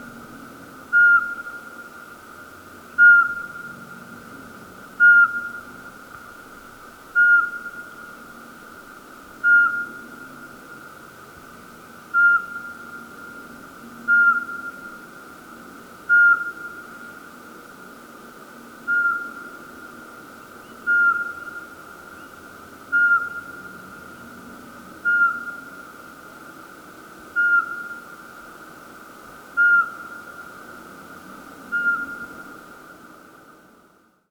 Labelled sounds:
Eurasian Pygmy Owl (Glaucidium passerinum)
- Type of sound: song